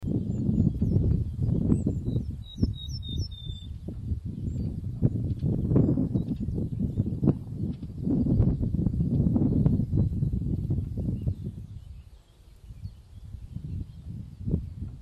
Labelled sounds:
Ortolan Bunting (Emberiza hortulana)
- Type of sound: song
- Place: Sosnová, Opava, Moravskoslezský kraj, Czech Republic
- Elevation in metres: 440
- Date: 2018-05-26 12:00